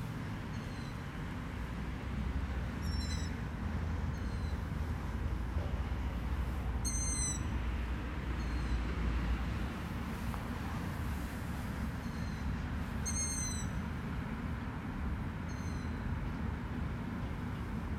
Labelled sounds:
Long-eared Owl (Asio otus)
- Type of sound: begging call